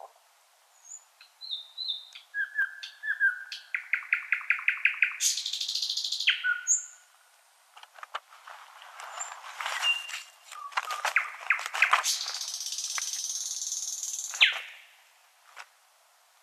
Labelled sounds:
Thrush Nightingale (Luscinia luscinia)
- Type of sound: song